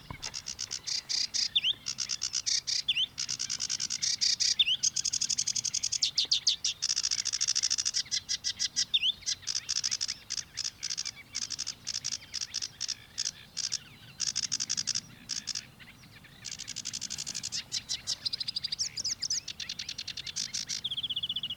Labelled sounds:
Sedge Warbler (Acrocephalus schoenobaenus)
- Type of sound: song
- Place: Gedser, Kroghage, Denmark
- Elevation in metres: 2
- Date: 2010-06-06 07:48